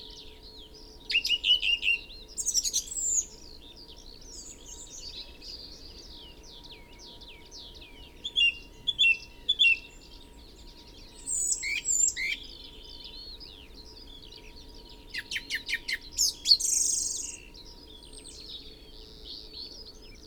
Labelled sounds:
Song Thrush (Turdus philomelos)
- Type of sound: song